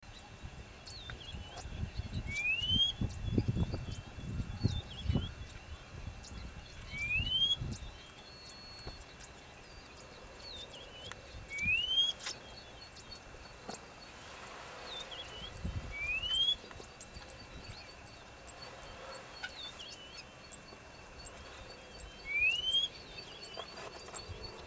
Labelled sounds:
Short-clawed Lark (Certhilauda chuana)
- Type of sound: call
- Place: Pietersburg (Polokwane) Game Preserve, Limpopo, South Africa
- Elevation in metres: 1300
- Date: 2007-01-05 07:30
- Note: Calling from the top of a small bush